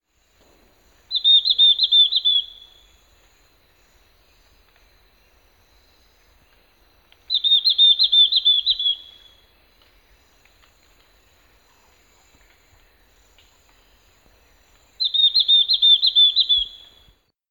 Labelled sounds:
Ferruginous-backed Antbird (Myrmoderus ferrugineus)
- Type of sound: song
- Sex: male
- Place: BDFFP, Amazonas state, Brazil
- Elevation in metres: 110